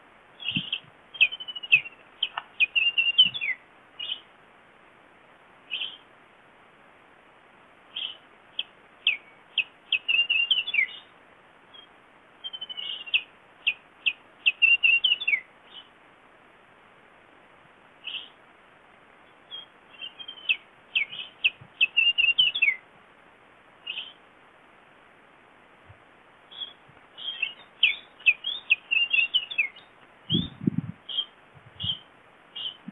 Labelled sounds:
Moustached Grass Warbler (Melocichla mentalis)
- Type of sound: song
- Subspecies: orientalis
- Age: adult
- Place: Cheringoma, Sofala, Mozambique
- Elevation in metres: 30
- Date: 2019-12-17 06:45